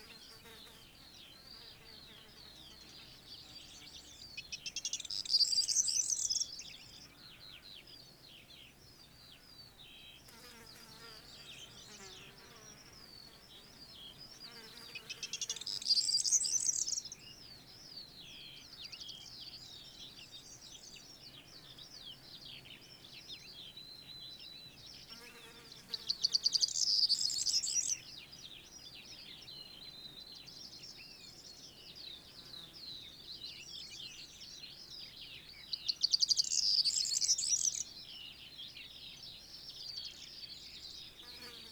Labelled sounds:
Corn Bunting (Emberiza calandra)
- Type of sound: song